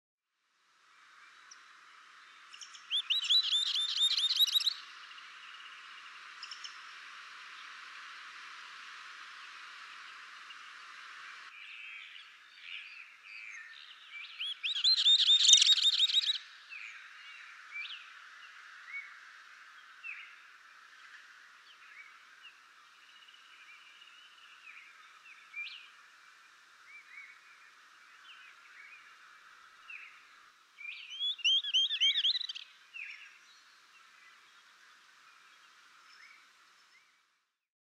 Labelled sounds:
Scimitar-billed Woodcreeper (Drymornis bridgesii)
- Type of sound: song
- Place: Miramar west side, Córdoba, Argentina
- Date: 2013-10-28 08:00